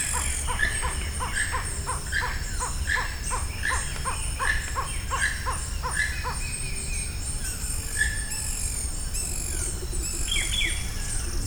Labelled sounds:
Slaty-tailed Trogon (Trogon massena)
- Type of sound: song